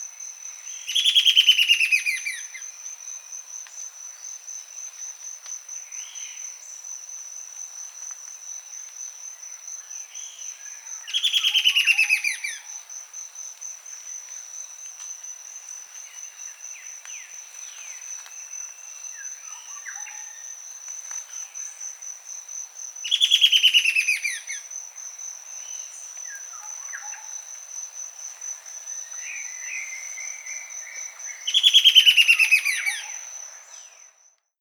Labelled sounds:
Red-billed Scythebill (Campylorhamphus trochilirostris)
- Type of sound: song
- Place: Mana Dulce, Cundinamarca, Colombia
- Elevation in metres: 380
- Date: 2020-03-30 17:30